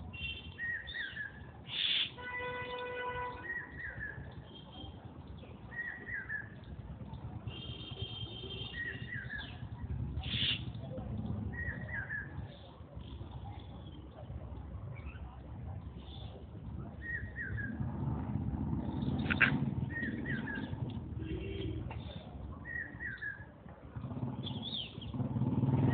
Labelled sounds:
Common Hawk-Cuckoo (Hierococcyx varius)
- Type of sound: call